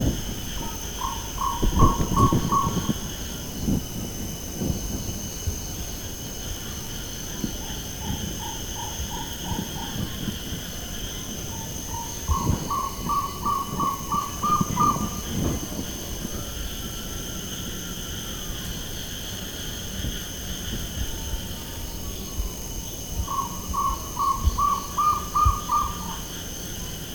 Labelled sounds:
Jungle Owlet (Glaucidium radiatum)
- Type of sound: call
- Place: Kumily, Idukki, Kerala, India
- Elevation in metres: 900
- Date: 2020-04-30 22:12